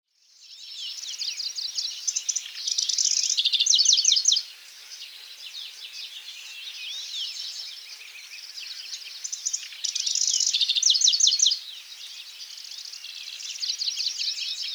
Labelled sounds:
Pallas's Grasshopper Warbler (Helopsaltes certhiola)
- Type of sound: song
- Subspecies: centralasiae
- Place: Belaya Uba, Ridder, Kazakhstan
- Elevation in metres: 750
- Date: 2013-06-30 08:30